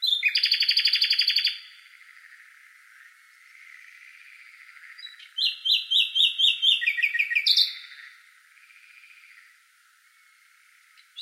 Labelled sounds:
Common Nightingale (Luscinia megarhynchos)
- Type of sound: song